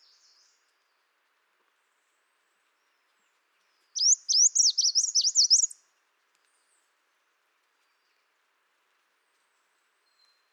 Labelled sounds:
Hartert's Leaf Warbler (Phylloscopus goodsoni)